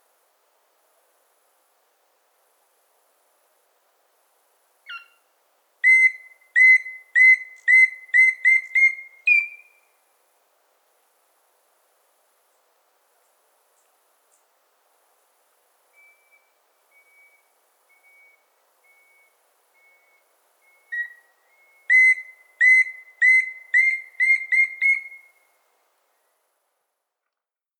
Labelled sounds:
Chestnut-naped Antpitta (Grallaria nuchalis)
- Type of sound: song